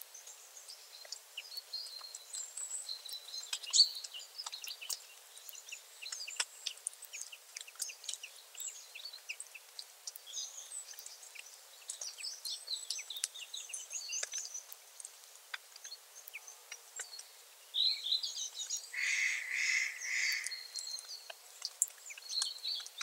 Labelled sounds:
Spotted Nutcracker (Nucifraga caryocatactes)
- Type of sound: call